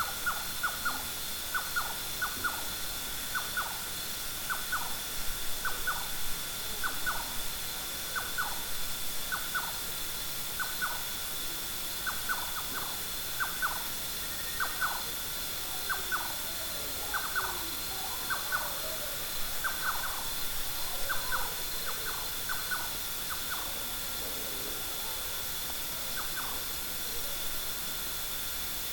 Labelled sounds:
Philippine Nightjar (Caprimulgus manillensis)
- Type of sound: call